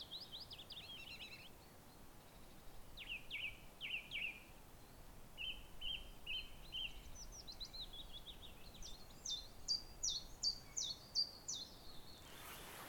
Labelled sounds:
Common Chiffchaff (Phylloscopus collybita)
- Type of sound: song